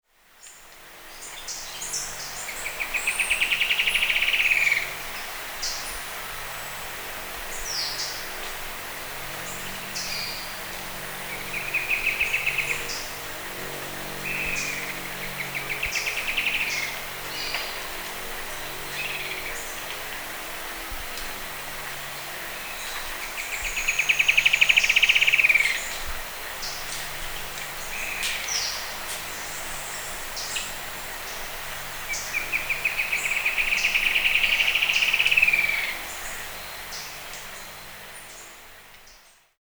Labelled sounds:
Pygmy Antwren (Myrmotherula brachyura)
- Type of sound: canto
- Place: Ramal Novo Horizonte, Brazil
- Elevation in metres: 85
- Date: 2018-07-11 09:35